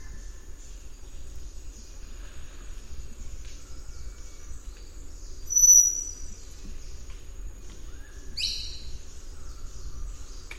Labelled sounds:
Malabar Whistling Thrush (Myophonus horsfieldii)
- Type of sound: call